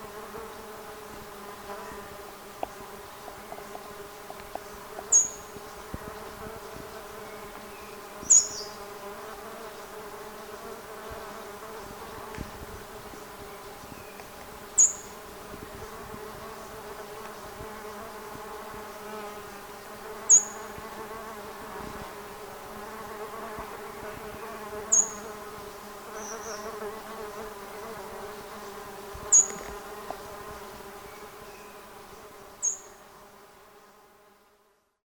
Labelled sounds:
Yellowish Flycatcher (Empidonax flavescens)
- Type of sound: call